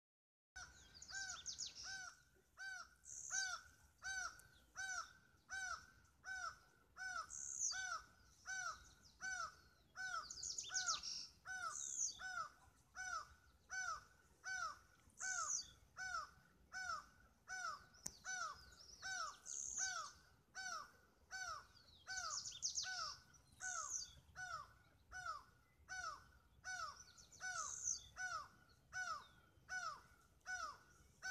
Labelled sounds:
Laughing Falcon (Herpetotheres cachinnans)
- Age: adult
- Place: Piedecuesta, Santander, Colombia
- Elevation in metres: 1200
- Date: 2020-09-22 08:30